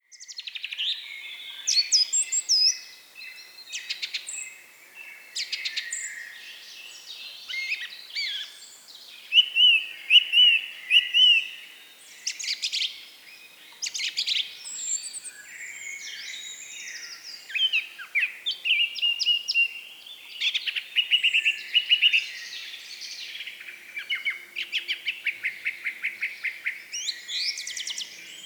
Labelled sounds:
Song Thrush (Turdus philomelos)
- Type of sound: song
- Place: Alleuze, Cantal, Auvergne Rhône-Alpes, France
- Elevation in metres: 850
- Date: 2016-04-09 20:15